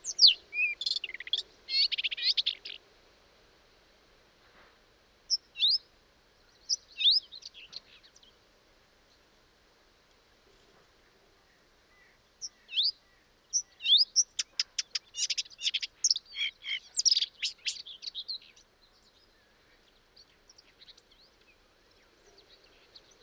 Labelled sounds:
Blyth's Reed Warbler (Acrocephalus dumetorum)
- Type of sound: song